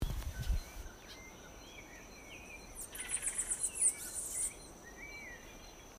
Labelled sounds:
Bananaquit (Coereba flaveola)
- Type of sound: song
- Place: Arenal Observatory Lodge, Fortuna, Costa Rica
- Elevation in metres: 750
- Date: 2016-07-26 07:00
- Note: Singing from flowering shrubs on which it was feeding. Same bird as XC331385 but slightly different song type